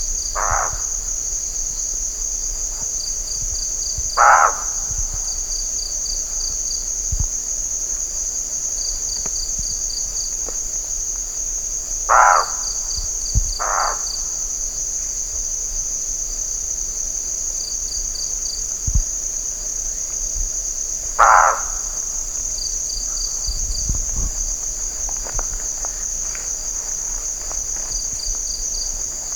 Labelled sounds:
Moluccan Scops Owl (Otus magicus)
- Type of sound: call
- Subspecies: albiventris
- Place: Kisol, Flores, Indonesia
- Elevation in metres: 150
- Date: 1997-08-13 20:00